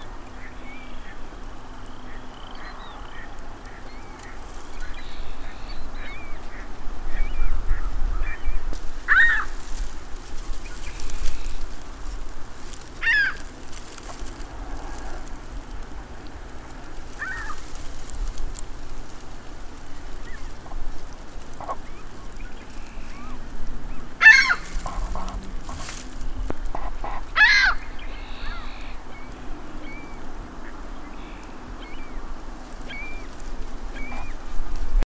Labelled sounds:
Ring-billed Gull (Larus delawarensis)
- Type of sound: Recorded on a Marantz PMD661 recorder using a Sennheiser ME66 microphone. playback-used:no